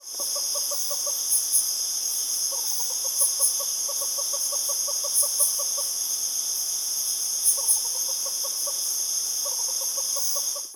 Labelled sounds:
Andaman Scops Owl (Otus balli)
- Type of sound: song
- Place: Kalatang, South Andaman County, Andaman and Nicobar Islands, India
- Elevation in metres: 90
- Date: 2022-12-12 19:30